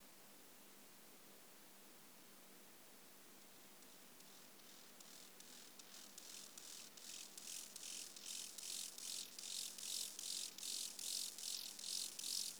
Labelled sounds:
Chorthippus mollis
- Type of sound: calling song
- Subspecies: ignifer
- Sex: male
- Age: adult
- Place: Ticino, Val Lavizzara, Fusio, Switzerland
- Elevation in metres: 1250
- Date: 1991-09-23
- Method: studio recording